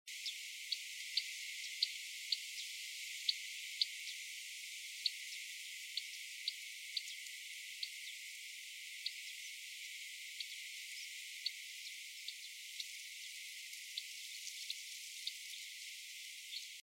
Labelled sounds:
Bearded Reedling (Panurus biarmicus)
- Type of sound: call
- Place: Gedser, Vesterhave, Falster, Denmark
- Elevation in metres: 4
- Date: 2017-08-10 07:31
- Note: Call notes from at least two birds hiding in the reedbed